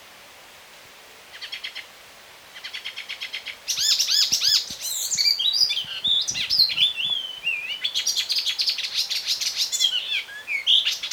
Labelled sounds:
Icterine Warbler (Hippolais icterina)
- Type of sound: song